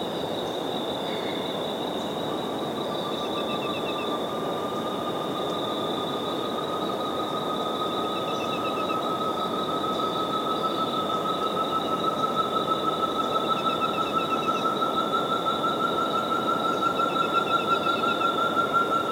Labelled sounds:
Schwartz's Antthrush (Chamaeza turdina)
- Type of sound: song